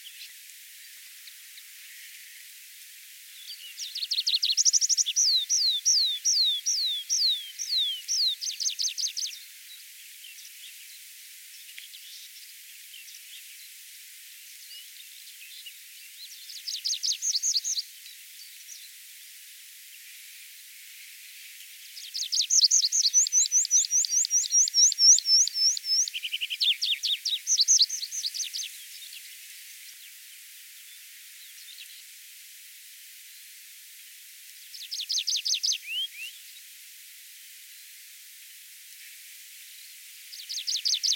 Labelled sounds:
Tree Pipit (Anthus trivialis)
- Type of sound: song